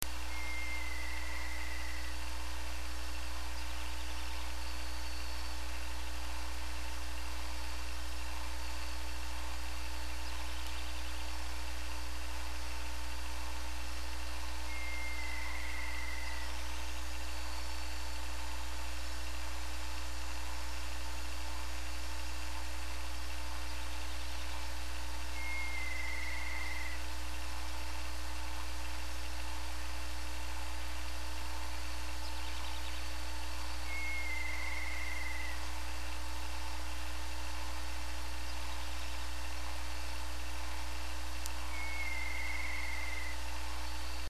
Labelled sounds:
Little Tinamou (Crypturellus soui)
- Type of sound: song
- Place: RPPN Serra do Contente, Gravatá, Pernambuco, Brazil
- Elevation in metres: 720
- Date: 2009-09-14 17:05